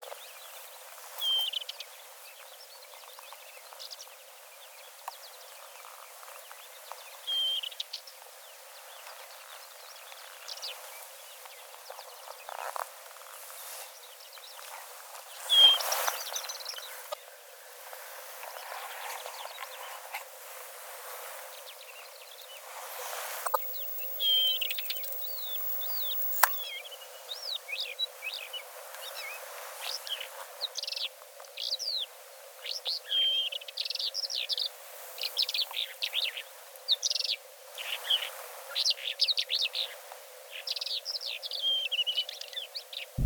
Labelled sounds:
Desert Wheatear (Oenanthe deserti)
- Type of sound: alarm call
- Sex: female
- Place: Aral District, Kyzylorda Province, Kazakhstan
- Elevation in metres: 100
- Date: 2014-04-29 06:30